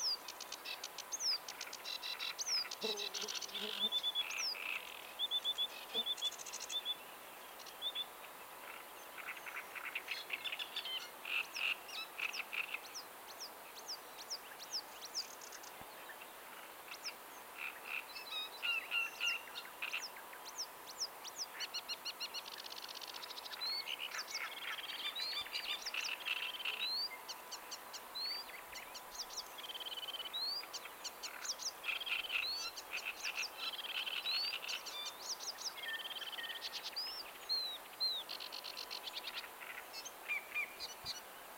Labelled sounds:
Sedge Warbler (Acrocephalus schoenobaenus)
- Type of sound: song